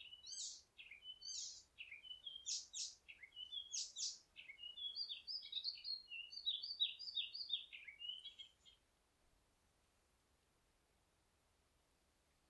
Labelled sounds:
Icterine Warbler (Hippolais icterina)
- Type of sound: song